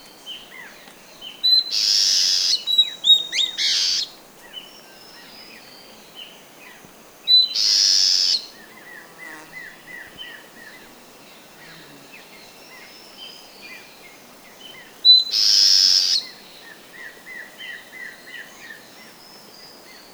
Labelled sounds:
Ochre-rumped Antbird (Drymophila ochropyga)
- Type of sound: canto